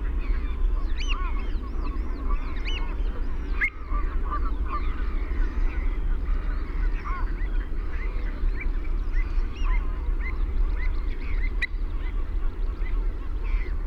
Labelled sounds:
Canada Goose (Branta canadensis)
- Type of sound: call